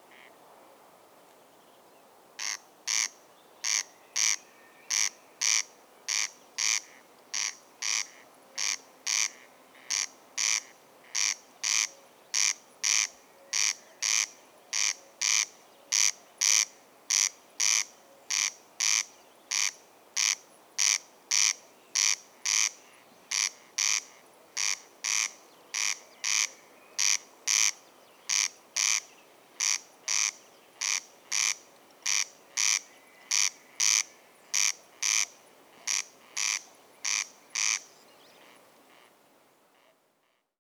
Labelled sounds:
Corn Crake (Crex crex)
- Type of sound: song